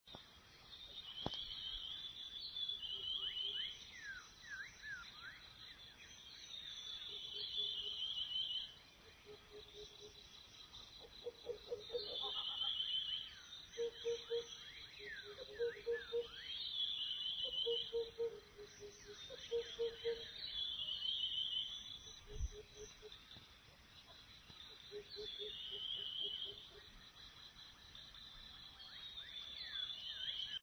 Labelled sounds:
Himalayan Cuckoo (Cuculus saturatus)
- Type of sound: call, song
- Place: Kechuperi, West Sikkim, Sikkim, India
- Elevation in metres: 1800
- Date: 2015-06-04 06:00